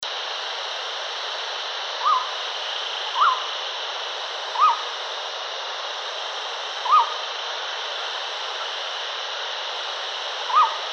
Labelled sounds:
Golden-throated Barbet (Psilopogon franklinii)
- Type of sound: song
- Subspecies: franklinii
- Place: Yongkola Highway at 1900m, Bhutan
- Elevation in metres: 1900
- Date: 2019-11-16 09:36
- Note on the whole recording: Single bird singign at a distance, with rather too many cicadas also in action. Somewhat heavily edited for bringing GTB to foreground